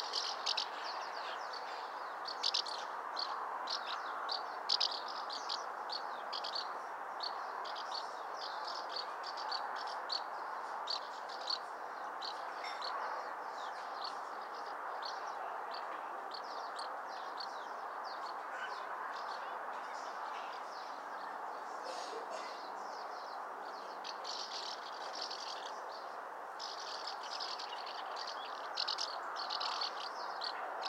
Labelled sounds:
Common House Martin (Delichon urbicum)
- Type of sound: flight call